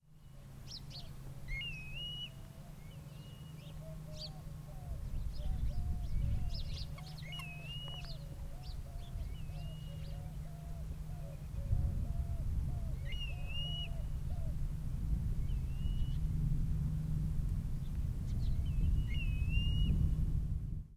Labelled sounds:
Grey Plover (Pluvialis squatarola)
- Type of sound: flight call
- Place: Lulu Island, Abu Dhabi, United Arab Emirates
- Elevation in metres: 0
- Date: 2016-11-19 07:00
- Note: Wonderful, evocative calls from a high-flying bird, responding to a bird on the beach that is barely audible